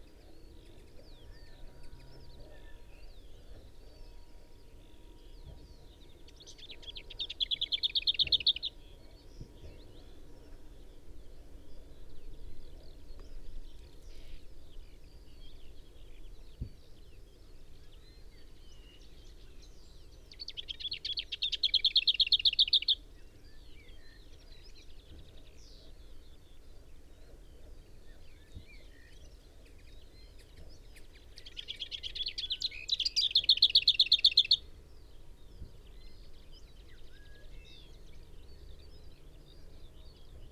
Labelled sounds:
Lesser Whitethroat (Curruca curruca)
- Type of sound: song